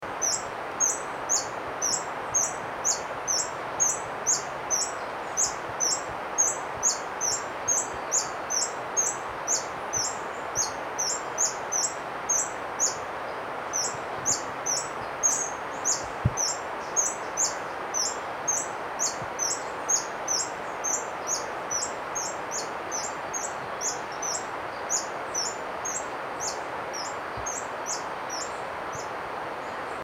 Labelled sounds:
Scale-throated Hermit (Phaethornis eurynome)
- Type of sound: song
- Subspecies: eurynome
- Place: Santo Antônio do Pinhal, São Paulo, Brazil
- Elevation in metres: 1100
- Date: 2020-05-14 07:00